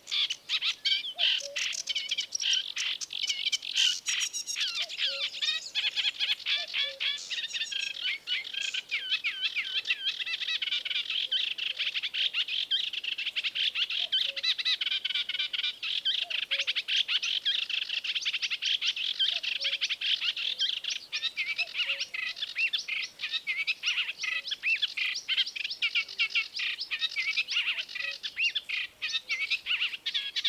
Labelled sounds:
Eurasian Reed Warbler (Acrocephalus scirpaceus)
- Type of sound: song